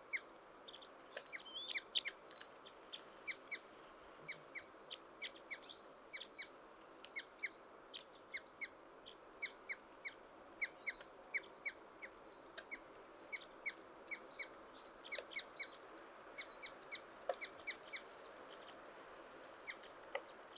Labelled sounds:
Red Crossbill (Loxia curvirostra)